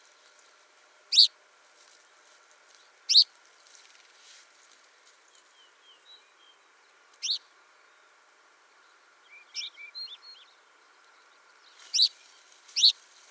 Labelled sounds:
Richard's Pipit (Anthus richardi)
- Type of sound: "duit" call, flight call
- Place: Slyudyansky District, Irkutskaya oblast', Russian Federation
- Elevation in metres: 460
- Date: 2019-06-19 06:00